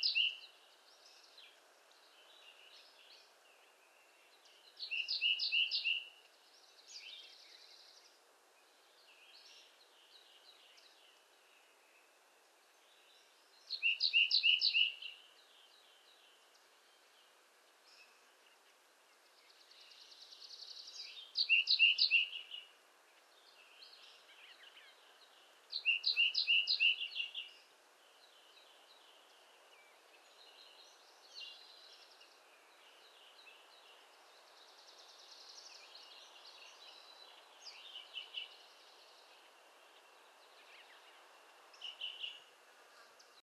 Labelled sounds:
Olive Warbler (Peucedramus taeniatus)
- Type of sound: song